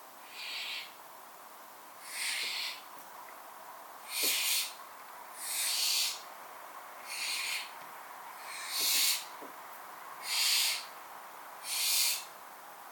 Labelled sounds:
Western Barn Owl (Tyto alba)